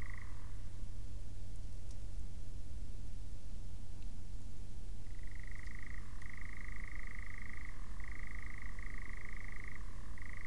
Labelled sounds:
European Nightjar (Caprimulgus europaeus)
- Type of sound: song